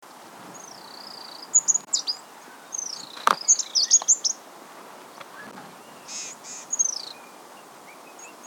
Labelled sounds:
Fairy Flycatcher (Stenostira scita)
- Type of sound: song
- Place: Karoo National Park, South Africa
- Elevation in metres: 1000
- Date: 2013-01-25 07:00